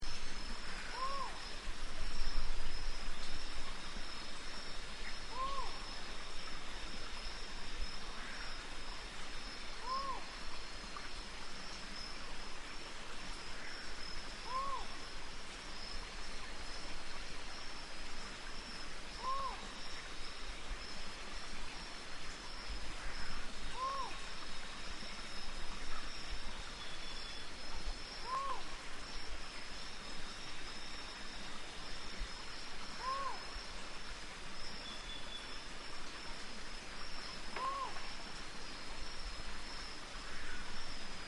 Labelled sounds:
Collared Forest Falcon (Micrastur semitorquatus)
- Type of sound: song
- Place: Manu Learning Center, Madre de Dios, Peru
- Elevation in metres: 500
- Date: 2011-06-05 05:36
- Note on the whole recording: stream bubbling nearby. primary song and "aggressive" song, right at the end